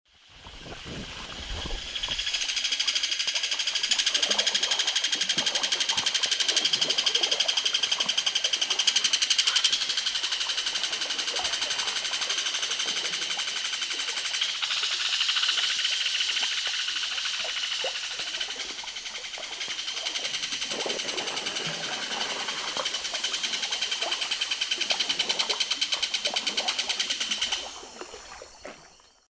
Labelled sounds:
Ringed Kingfisher (Megaceryle torquata)
- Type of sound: call, calls
- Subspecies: torquata
- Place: Orellana: Laguna Añangu ('Napo Wildlife Center'), s-bank Río Napo, Ecuador
- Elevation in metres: 225
- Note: Moore et al. 2013: Bird Sounds of Ecuador DVD Perched pair